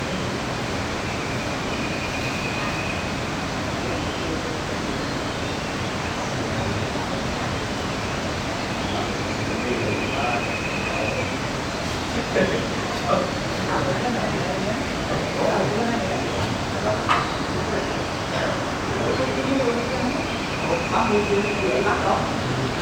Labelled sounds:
Large Woodshrike (Tephrodornis virgatus)
- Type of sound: song
- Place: Tân Hoá, Minh Hoá, Quang Binh Province, Vietnam
- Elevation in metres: 200
- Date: 2021-04-18 06:13
- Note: Calls 3 secs long, repeated every 10 secs. Rapid series of slightly ascending notes. Poor quality call (distant and interference from human sounds)